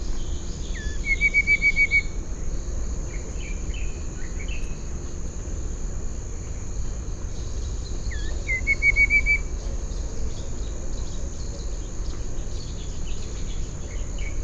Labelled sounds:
Rufous-capped Babbler (Cyanoderma ruficeps)
- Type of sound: song
- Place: Botany Garden of Endemic Species Research Institude, Jiji Township, Nantou County, Taiwan Province, Taiwan
- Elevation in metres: 260
- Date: 2018-03-16 07:10
- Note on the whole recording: Telinga Stereo MK2 with Tascam DR-100MKIII ~10m far from microphone